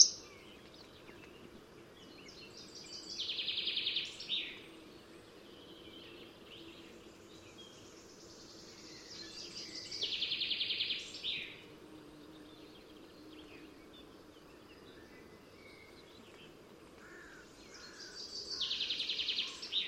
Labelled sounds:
Wood Warbler (Phylloscopus sibilatrix)
- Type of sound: song